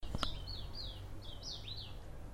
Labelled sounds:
Kirk's White-eye (Zosterops kirki)
- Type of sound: song
- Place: Moroni, Moroni, Ngazidja, Comoros
- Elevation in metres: 20
- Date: 2014-09-30 12:30